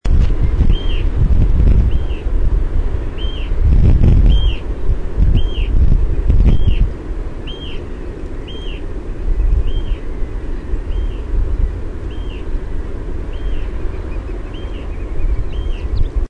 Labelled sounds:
Tschudi's Nightjar (Systellura decussata)
- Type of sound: song
- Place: Desembocadura del río Lluta, Chile
- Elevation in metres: 14
- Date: 2008-09-28 18:50